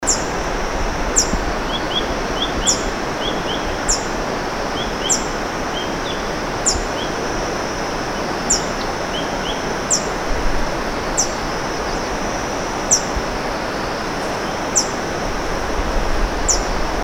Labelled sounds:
Yellow-rumped Honeyguide (Indicator xanthonotus)
- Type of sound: call, song
- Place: Suray, Sarpang, Bhutan
- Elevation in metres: 900
- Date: 2019-07-01 11:30